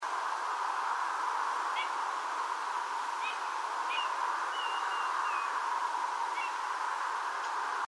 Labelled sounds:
Common Gull (Larus canus)
- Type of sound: nocturnal flight call
- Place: Great Britain (near Hexham), Northumberland, England, United Kingdom
- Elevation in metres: 150
- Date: 2021-10-15 23:00
- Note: Nocmig recording in garden. Telinga stereo mic and parabola. High pass filter. No idea ! I would be grateful for any thoughts. Edit - See discussion - Common Gull aka Mew Gull